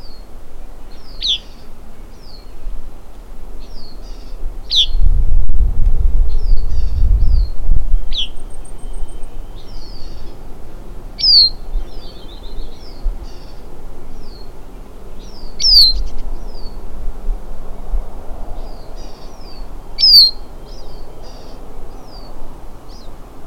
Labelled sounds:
Bicknell's Thrush (Catharus bicknelli)
- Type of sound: call